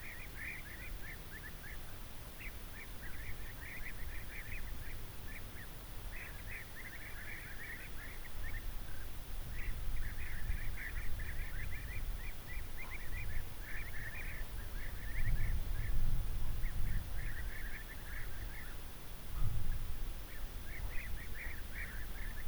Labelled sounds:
European Bee-eater (Merops apiaster)
- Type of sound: flight call